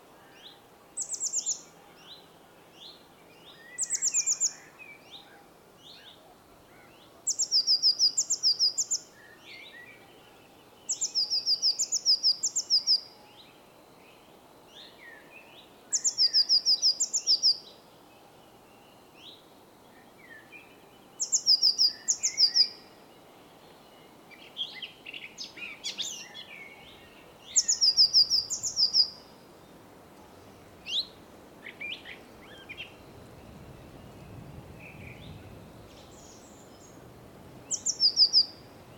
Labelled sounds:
Eurasian Blue Tit (Cyanistes caeruleus)
- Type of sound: song
- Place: Gmina Osieczna (near Osieczna), Leszno County, Greater Poland Voivodeship, Poland
- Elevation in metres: 70
- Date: 2022-04-16 07:10